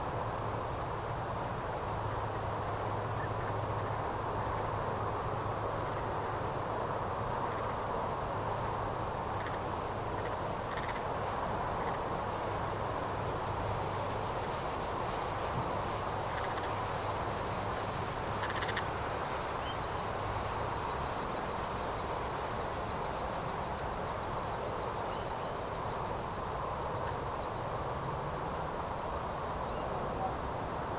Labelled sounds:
Northern Pintail (Anas acuta)
- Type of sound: nocturnal flight call, Wingbeats
- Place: Arrondissement de Vannes (near Sérent), Morbihan, Brittany, France
- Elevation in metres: 60
- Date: 2024-02-24 19:30